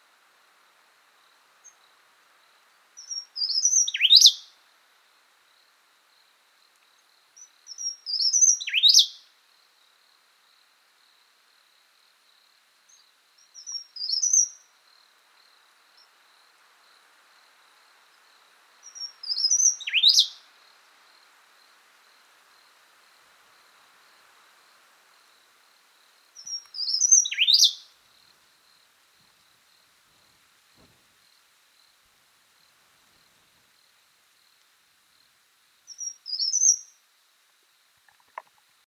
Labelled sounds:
Isthmian Wren (Cantorchilus elutus)
- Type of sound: song